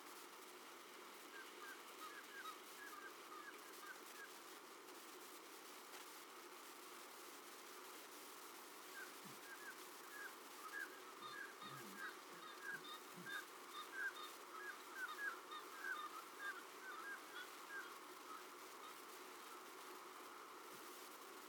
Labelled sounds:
Common Scoter (Melanitta nigra)
- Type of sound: nocturnal flight call
- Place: Coulaines, Sarthe, Pays de la Loire, France
- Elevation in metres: 50
- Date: 2022-04-08 00:00